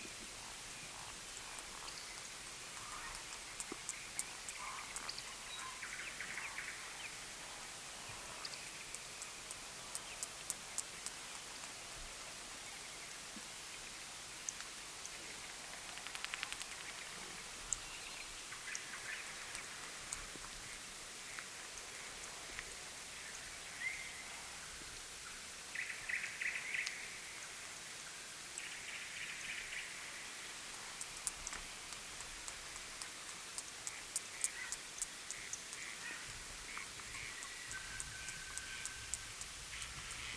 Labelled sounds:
Common Noctule (Nyctalus noctula)